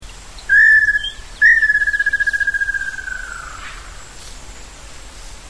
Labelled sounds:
Small-billed Tinamou (Crypturellus parvirostris)
- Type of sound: Short song
- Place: Estancia Las Madres, Santa Cruz, Bolivia
- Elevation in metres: 500
- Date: 1994-03-11 9:30
- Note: In cerrado between the 1st and 2nd puestos